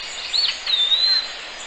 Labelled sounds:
Eastern Wood Pewee (Contopus virens)